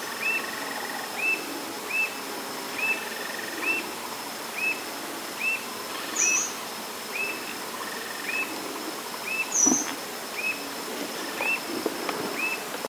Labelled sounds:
Rufous-tailed Jacamar (Galbula ruficauda)
- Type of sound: call